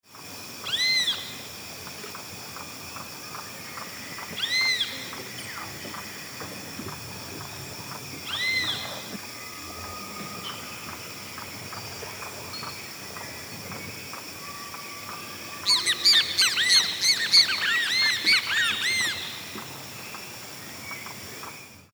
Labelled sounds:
Great Kiskadee (Pitangus sulphuratus)
- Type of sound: call
- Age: adult
- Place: Manu NP (Reserved Zone), Peru
- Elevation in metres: 340
- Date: 2019-09-30 06:44